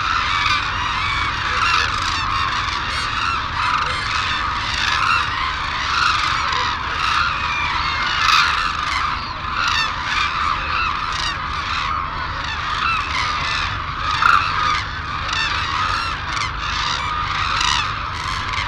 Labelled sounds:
Hooded Crane (Grus monacha)